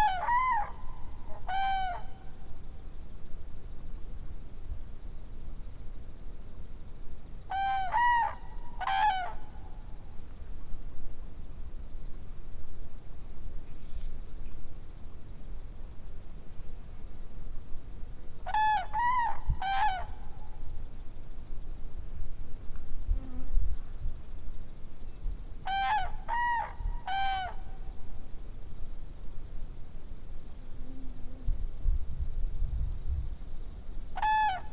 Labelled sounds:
Common Crane (Grus grus)
- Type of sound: call